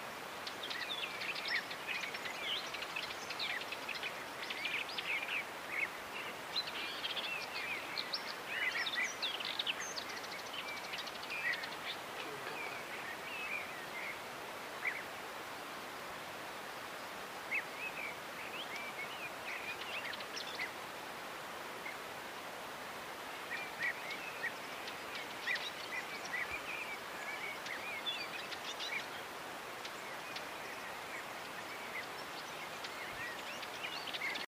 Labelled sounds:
Eastern Subalpine Warbler (Curruca cantillans)